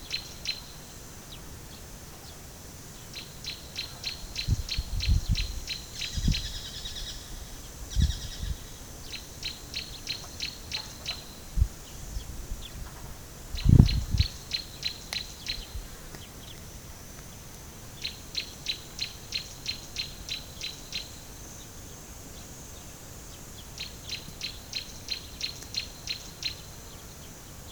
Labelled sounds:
Green-backed Camaroptera (Camaroptera brachyura)
- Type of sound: song